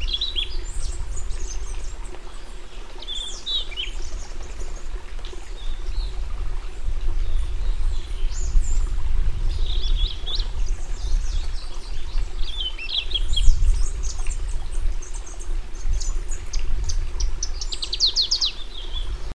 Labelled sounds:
Black-crested Warbler (Myiothlypis nigrocristata)
- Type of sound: song